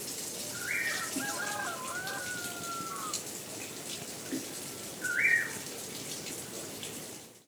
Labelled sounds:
Pauraque (Nyctidromus albicollis)
- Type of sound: song
- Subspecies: derbyanus
- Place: Sítio Cachoeira, Carrancas, State of Minas Gerais, Brazil
- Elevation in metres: 1100
- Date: 2022-09-07 05:30